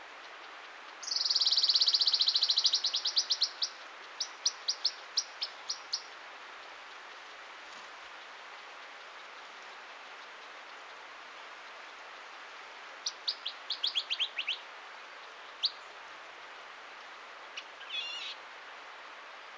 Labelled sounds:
Western Rock Nuthatch (Sitta neumayer)
- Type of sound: call
- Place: Vorotan, Syunik, Armenia
- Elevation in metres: 1400
- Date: 2015-08-19 07:00